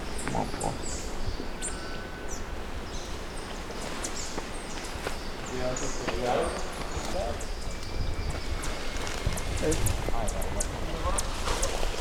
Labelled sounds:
Speckled Tanager (Ixothraupis guttata)
- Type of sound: call
- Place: La Escalera - Canaima National Park - Venezuela, Venezuela
- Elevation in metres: 1400
- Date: 2017-01-29 07:00